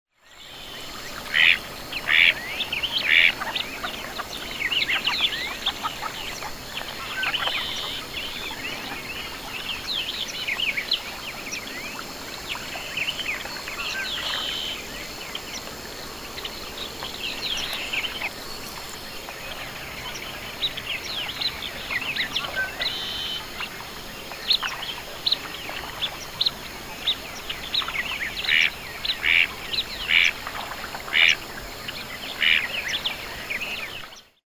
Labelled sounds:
Mottled Duck (Anas fulvigula)
- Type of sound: call
- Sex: male
- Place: River Lakes Conservation Area near Viera, Brevard Co, Florida, United States
- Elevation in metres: 0
- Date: 2019-03-11 09:02
- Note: single male with Blue-winged Teals, the Mottled Ducks are consistently pure at this more wild location